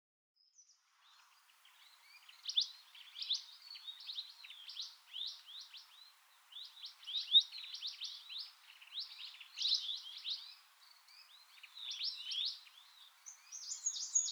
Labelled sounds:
Long-tailed Minivet (Pericrocotus ethologus)
- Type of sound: song
- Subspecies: ethologus
- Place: Wu Wei Temple, Dali, Yunnan, China
- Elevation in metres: 2300
- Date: 2021-07-18 10:30